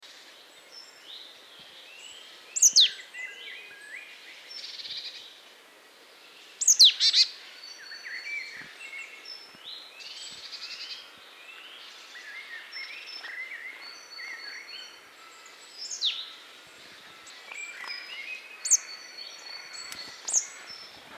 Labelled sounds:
Marsh Tit (Poecile palustris)
- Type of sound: call
- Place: Dwingelderveld, Drenthe, Netherlands
- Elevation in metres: 5
- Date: 2009-03-27